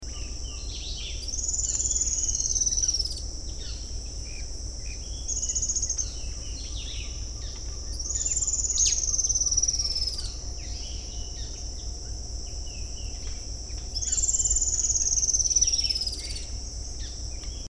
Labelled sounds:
Brown-bellied Stipplethroat (Epinecrophylla gutturalis)
- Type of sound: song
- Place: Saracá Taquera National Forest, State of Pará, Brazil
- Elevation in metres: 170
- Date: 2020-10-18 08:00